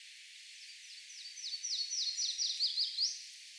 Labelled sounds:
Yellow-throated Warbler (Setophaga dominica)
- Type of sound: song
- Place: North Carolina (near Manns Harbor), Dare County, North Carolina, United States
- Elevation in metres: 0
- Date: 2017-04-03 09:00